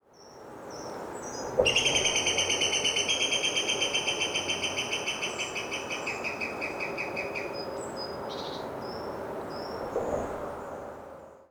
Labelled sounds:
Iberian Green Woodpecker (Picus sharpei)
- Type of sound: call
- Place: Ribeira da Assêca - Ponte São Domingos, Tavira, Faro, Portugal
- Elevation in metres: 10
- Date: 2020-07-31 08:13